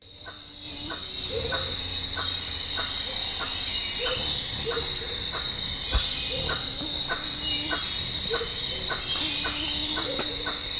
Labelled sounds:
White-throated Toucanet (Aulacorhynchus albivitta)
- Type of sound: song
- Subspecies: griseigularis
- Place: Hacienda Termópilas, El Laurel, Neira, Caldas, Colombia
- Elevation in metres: 2250
- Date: 2002-02-26